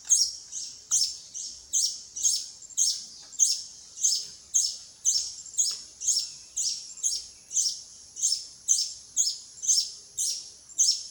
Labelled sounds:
Long-billed Hermit (Phaethornis longirostris)
- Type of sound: song